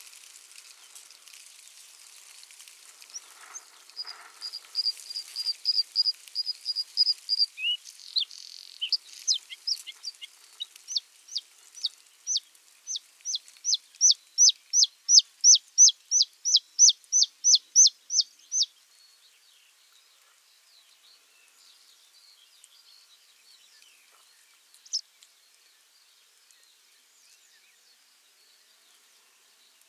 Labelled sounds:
Bluethroat (Luscinia svecica)
- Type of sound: song